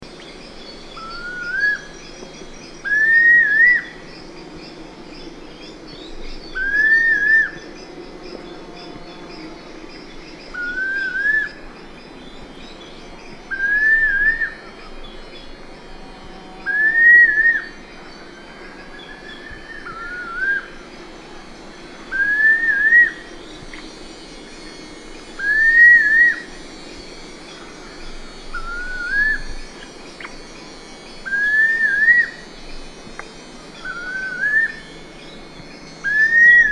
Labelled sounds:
Rufous-tailed Flatbill (Ramphotrigon ruficauda)
- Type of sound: canto
- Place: Mutum - Transecto 06 - MD, Porto Velho-RO, Rondônia, Brazil
- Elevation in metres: 100
- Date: 2015-10-30 05:50